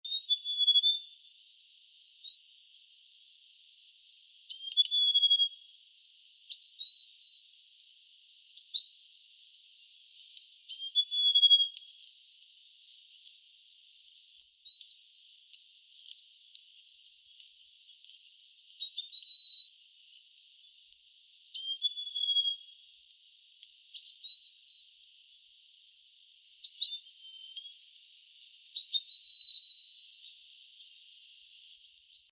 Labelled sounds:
Mountain Tailorbird (Phyllergates cucullatus)
- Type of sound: song
- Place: XiangBishan GuangDong Province, China
- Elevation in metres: 900
- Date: 2008-06-14 10:00